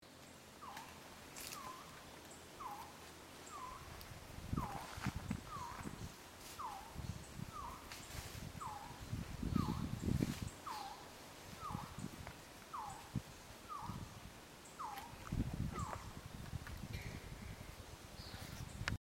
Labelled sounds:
Resplendent Quetzal (Pharomachrus mocinno)
- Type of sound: song
- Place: Reserva Biol. Cerro Uyuca, Francisco Morazán, Honduras
- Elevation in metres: 1800
- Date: 2013-04-14 07:00